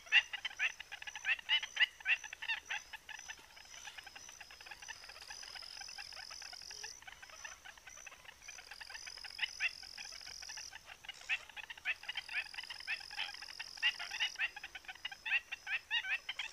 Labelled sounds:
Black-winged Stilt (Himantopus himantopus)